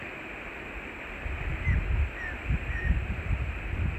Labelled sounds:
Tawny Antpitta (Grallaria quitensis)
- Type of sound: song
- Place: Laguna Micacocha, Reserva Ecológica Antisana, Cotundo, Cantón Archidona, Provincia de Napo, Ecuador
- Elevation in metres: 4000
- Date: 2019-02-20 14:00